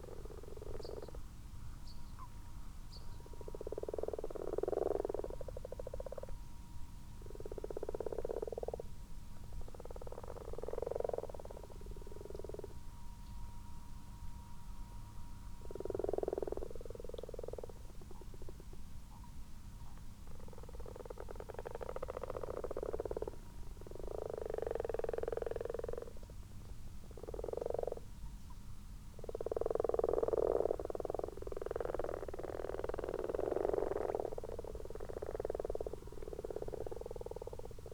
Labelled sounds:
Common Frog (Rana temporaria)
- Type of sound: advertisement call